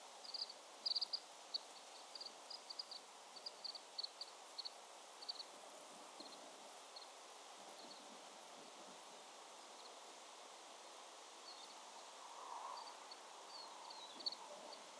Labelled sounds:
Temminck's Stint (Calidris temminckii)
- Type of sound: flight call
- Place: Degernäs, Umeå, Västerbottens län, Sweden
- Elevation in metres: 10
- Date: 2018-08-29 15:00